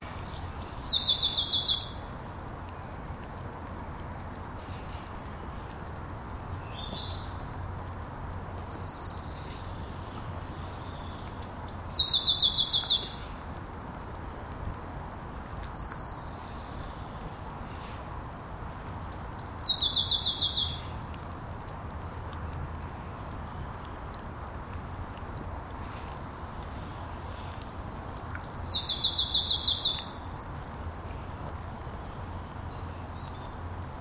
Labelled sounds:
Eurasian Blue Tit (Cyanistes caeruleus)
- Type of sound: song
- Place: Pitkäruoho, Jyväskylä, Central Finland, Finland
- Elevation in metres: 80
- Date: 2013-05-05 07:00